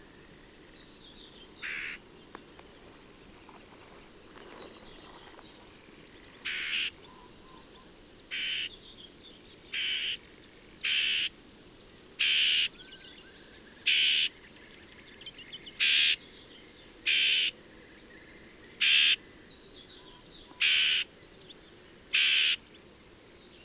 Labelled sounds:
Common Whitethroat (Curruca communis)
- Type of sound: call